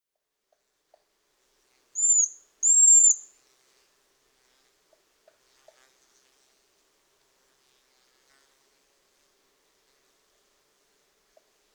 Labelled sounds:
Eurasian Pygmy Owl (Glaucidium passerinum)
- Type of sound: begging call, food call
- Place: Isklinten, Sävar, Västerbotten, Sweden
- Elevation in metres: 280
- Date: 2022-07-09 08:18